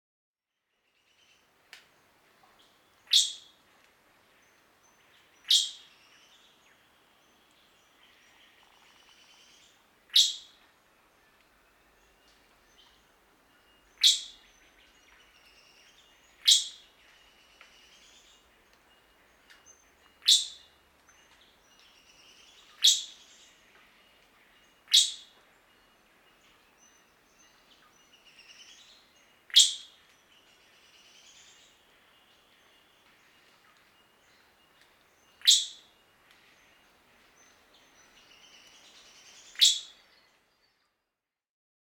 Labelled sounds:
Lesser Melampitta (Melampitta lugubris)
- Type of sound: call
- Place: Enga Province; Kumul Lodge, Papua New Guinea
- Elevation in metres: 2800
- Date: 2012-07-24 08:30